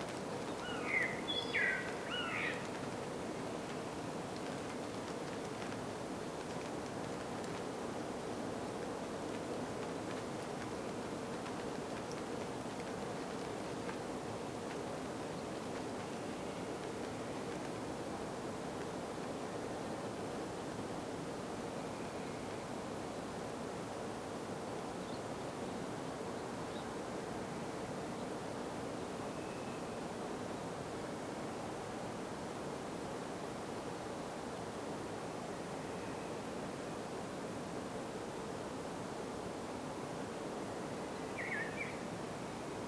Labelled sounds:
Common Blackbird (Turdus merula)
- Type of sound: song